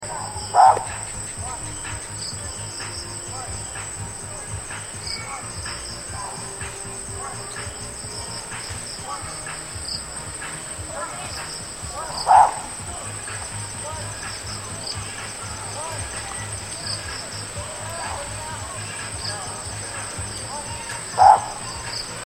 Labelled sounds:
Mantanani Scops Owl (Otus mantananensis)
- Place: Pandan Island, Honda Bay, Palawan, Philippines
- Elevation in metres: 2
- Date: 2009-04-26 19:00